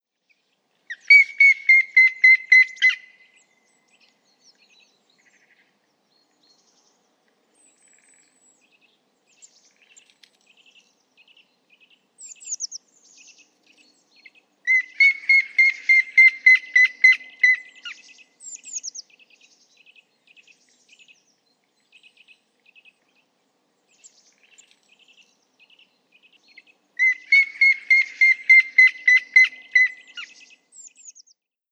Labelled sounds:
Grey-headed Woodpecker (Picus canus)
- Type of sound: song
- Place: Baggböle, Umeå, Västerbottens län, Sweden
- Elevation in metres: 10
- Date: 2022-02-09 09:00